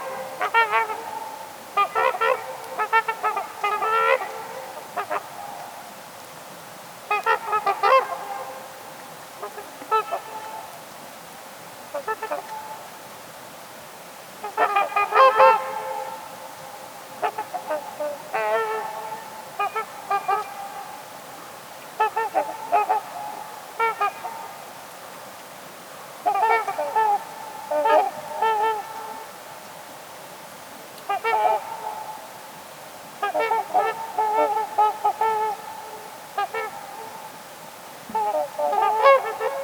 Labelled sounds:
Trumpeter Swan (Cygnus buccinator)
- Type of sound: call
- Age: adult
- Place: Conners Lake, Okanogan County, Washington, United States
- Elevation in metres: 460
- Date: 2020-12-31 17:02
- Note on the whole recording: Flock of 13 birds in small bit of open water in an otherwise frozen lake